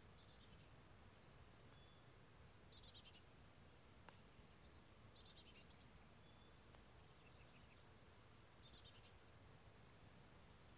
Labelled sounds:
Carolina Chickadee (Poecile carolinensis)